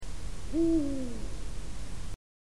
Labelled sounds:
Eurasian Eagle-Owl (Bubo bubo)
- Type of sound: song
- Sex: male
- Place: Flüh, Dorneck, Solothurn, Switzerland
- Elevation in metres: 420
- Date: 2016-12-15 04:00